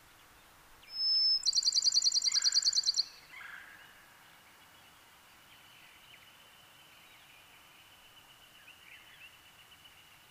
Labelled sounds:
Bachman's Sparrow (Peucaea aestivalis)
- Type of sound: song